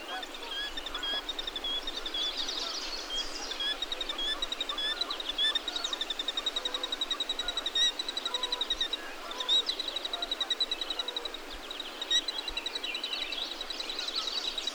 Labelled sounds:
Killdeer (Charadrius vociferus)
- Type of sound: call